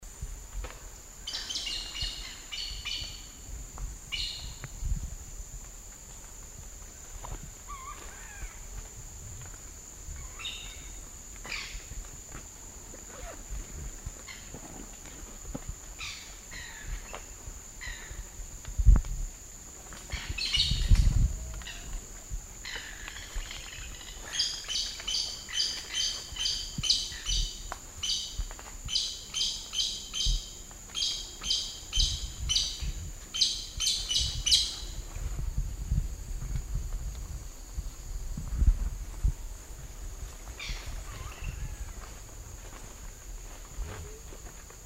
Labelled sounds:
Many-banded Aracari (Pteroglossus pluricinctus)
- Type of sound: Alarm and flight
- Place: Allpahuayo Mishana National Reserve, Loreto, Peru
- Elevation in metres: 150
- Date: 2011-11-11
- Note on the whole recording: At Allpahuayo Mishana National Reserve